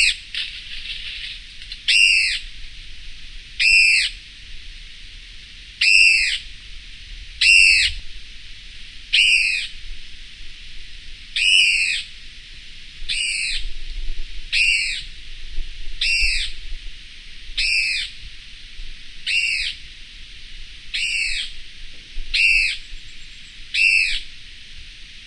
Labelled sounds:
Tufted Antshrike (Mackenziaena severa)
- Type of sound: alarm call